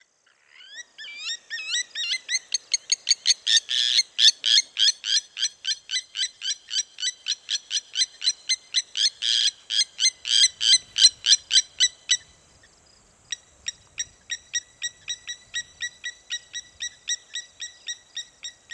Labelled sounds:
Blacksmith Lapwing (Vanellus armatus)
- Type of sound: alarm call
- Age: adult
- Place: Musango Safari Camp, Kariba, Mashonaland West Province, Zimbabwe
- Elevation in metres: 500
- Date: 1995-04-11 07:30